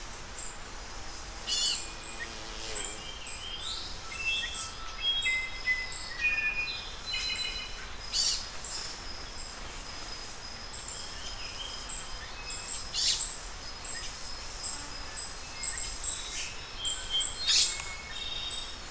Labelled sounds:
Blue-crowned Chlorophonia (Chlorophonia occipitalis)
- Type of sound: call
- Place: Valle Nacional road, Oaxaca, Mexico
- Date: 2003-04-16 10:00
- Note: ID certainty 100%. (Archiv. tape 168 side B track 1 seq. A)